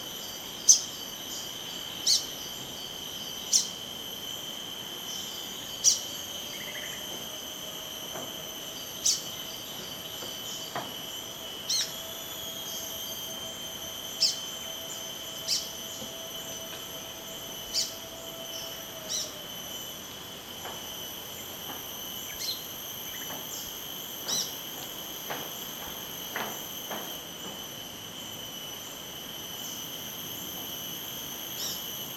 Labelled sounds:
Brown-throated Sunbird (Anthreptes malacensis)
- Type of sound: call
- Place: Kent Ridge Park, Singapore
- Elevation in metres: 30
- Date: 2020-07-07 09:29
- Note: A female calling and foraging while a juvenile (following the adult around, capable of foraging on its own; not begging) forages nearby. The juvenile calls just once in between 17-18 second (the call with obviously higher frequency)